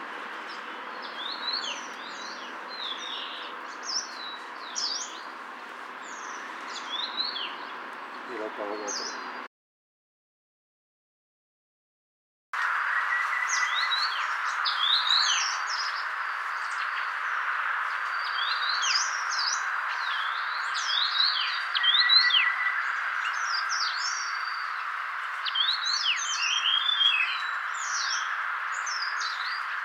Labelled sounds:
Yellow-browed Warbler (Phylloscopus inornatus)